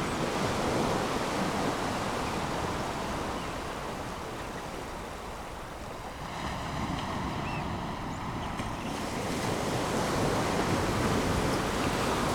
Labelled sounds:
Ruddy Turnstone (Arenaria interpres)
- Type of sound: call